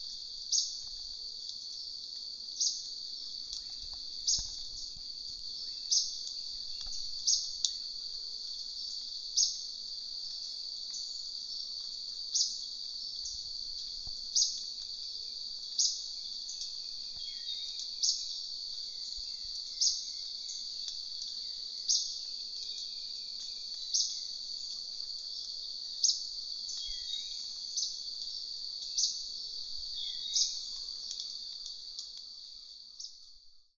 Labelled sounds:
Yellow-bellied Flycatcher (Empidonax flaviventris)
- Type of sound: call